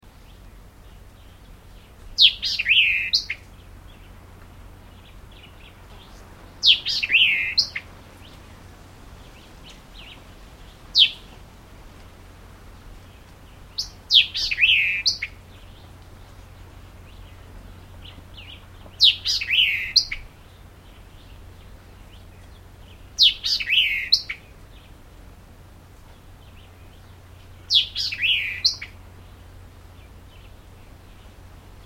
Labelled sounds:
Thick-billed Vireo (Vireo crassirostris)
- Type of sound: song
- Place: Andros, Bahamas
- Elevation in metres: 0
- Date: 2010-04-26